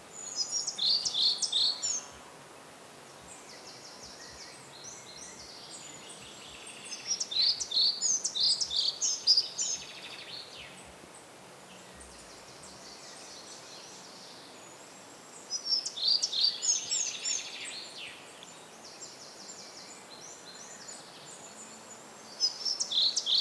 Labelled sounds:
Semicollared Flycatcher (Ficedula semitorquata)